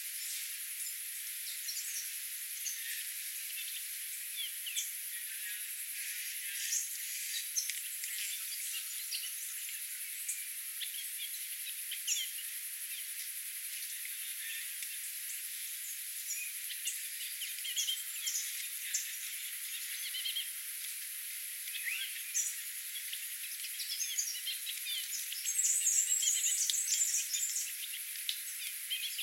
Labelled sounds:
Chestnut-breasted Chlorophonia (Chlorophonia pyrrhophrys)
- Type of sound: song